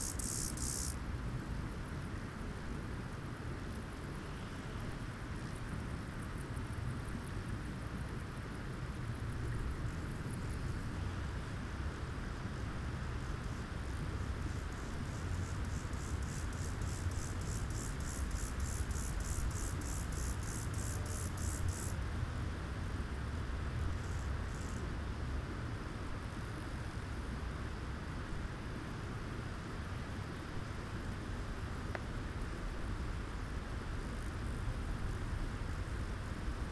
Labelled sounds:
Chorthippus mollis
- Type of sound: calling song